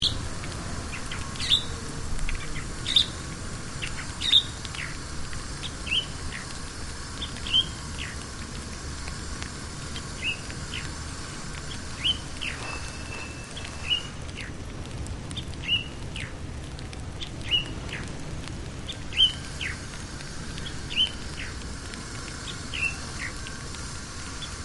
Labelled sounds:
San Cristobal Mockingbird (Mimus melanotis)
- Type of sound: song
- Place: Puerto Baquerizo Moreno, Galapagos, Ecuador
- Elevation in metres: 5
- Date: 2011-04-08 09:49
- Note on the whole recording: Extended song bout from an individual in trees near the beach and across the street from a construction site on a rainy morning